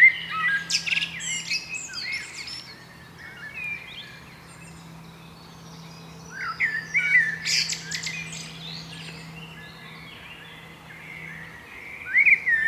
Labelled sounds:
Common Blackbird (Turdus merula)
- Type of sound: song